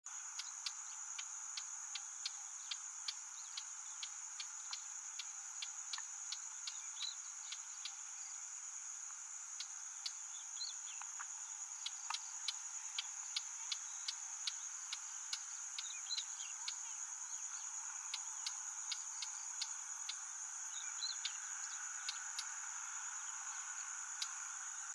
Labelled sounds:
Baikal Bush Warbler (Locustella davidi)
- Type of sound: call
- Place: Tambon Mae Tha, Amphoe Mae Tha, Chang Wat Lampang, Thailand
- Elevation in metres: 280
- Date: 2017-11-21 17:30